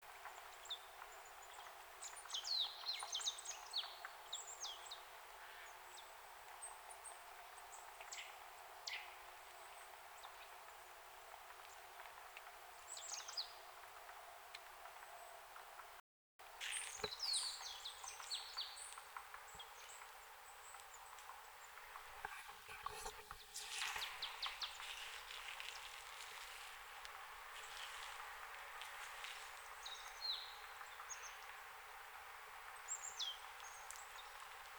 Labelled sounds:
Marsh Tit (Poecile palustris)
- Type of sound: call
- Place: Gmina Iłowo-Osada (near Iłowo-Osada), Działdowo County, Warmian-Masurian Voivodeship, Poland
- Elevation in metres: 150
- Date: 2013-11-23 11:00
- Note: The call recorded in a marsh in mixed forest, beaver habitat - alders, willow shrubs, reed and nettles - nearby Tits and nuthatch